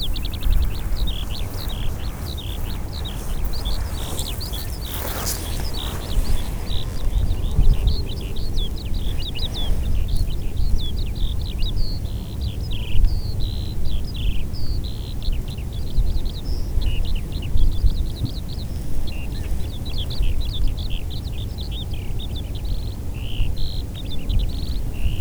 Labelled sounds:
Eurasian Skylark (Alauda arvensis)
- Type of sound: song